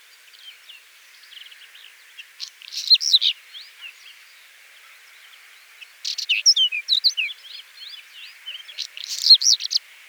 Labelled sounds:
Whinchat (Saxicola rubetra)
- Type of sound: song